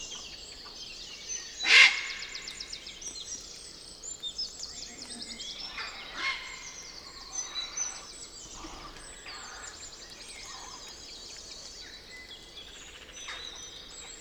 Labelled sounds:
Grey Heron (Ardea cinerea)
- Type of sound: begging call, call
- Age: adult, nestling
- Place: Eastwood, River Avon, Bristol, England, United Kingdom
- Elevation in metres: 30
- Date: 2021-03-20 06:44
- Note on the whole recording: Grey Herons in a heronry. The recording follows XC669637. Please see that recording for details about the breeding colony here. Recorded with home made SASS and Olympus LS-12. EQ adjusted below 150 Hz to remove a little background rumble and light editing in a few places to remove some distant road noise below 250 Hz